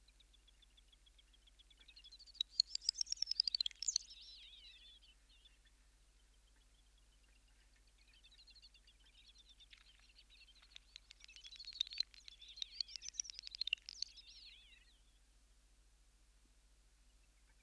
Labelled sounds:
Great Snipe (Gallinago media)